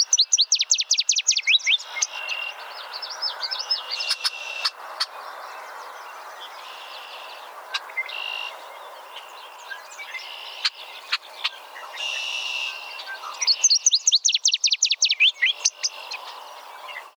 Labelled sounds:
Northern Waterthrush (Parkesia noveboracensis)
- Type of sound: song